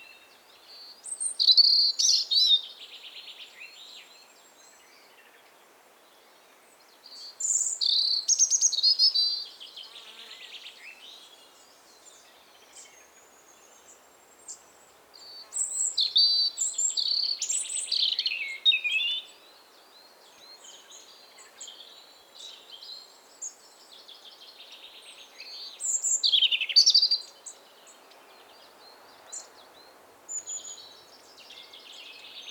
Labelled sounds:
European Robin (Erithacus rubecula)
- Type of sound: song